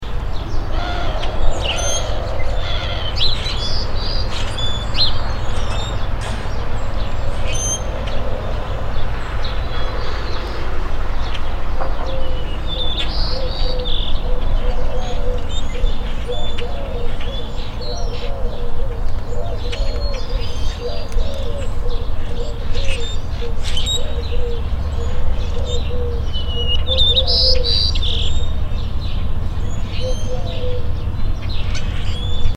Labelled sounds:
Eurasian Collared Dove (Streptopelia decaocto)